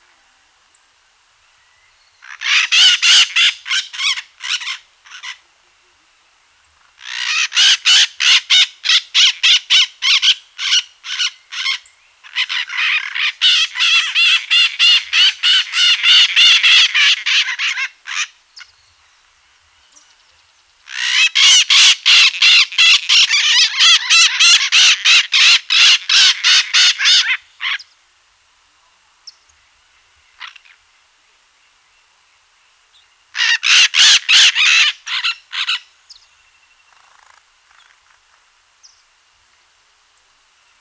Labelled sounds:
Scarlet-fronted Parakeet (Psittacara wagleri)
- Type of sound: call